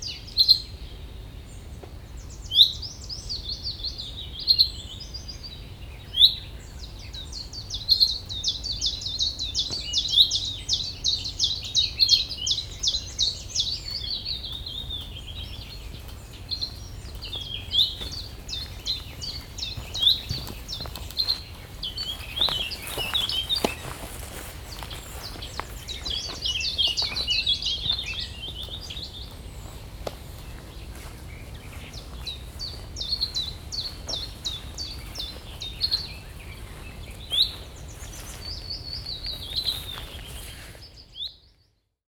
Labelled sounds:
Common Chaffinch (Fringilla coelebs)
- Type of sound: alarm call